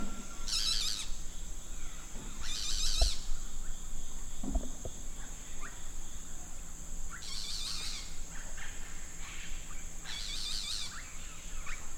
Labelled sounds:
Boat-billed Flycatcher (Megarynchus pitangua)
- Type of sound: call
- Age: adult
- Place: Sani Lodge, Sucumbíos, Ecuador
- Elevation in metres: 240
- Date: 2022-07-23 12:00